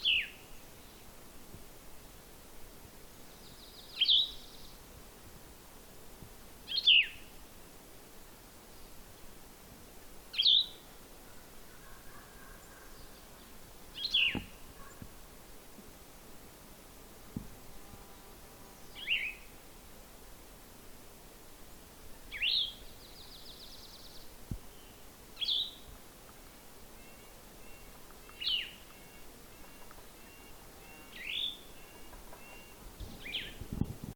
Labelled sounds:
Plumbeous Vireo (Vireo plumbeus)
- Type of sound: song